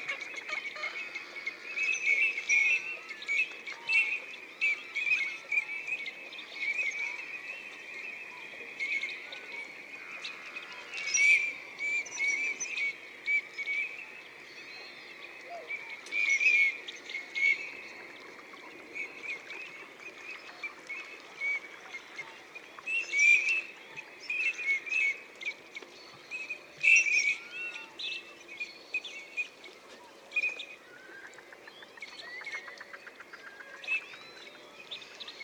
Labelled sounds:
Eurasian Teal (Anas crecca)